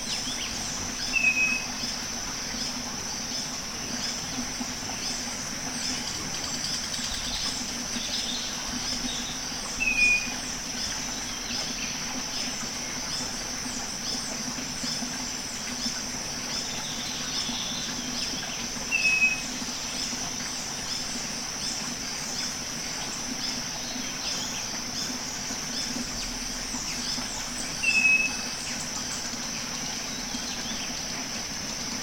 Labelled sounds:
Southern Nightingale-Wren (Microcerculus marginatus)
- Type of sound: song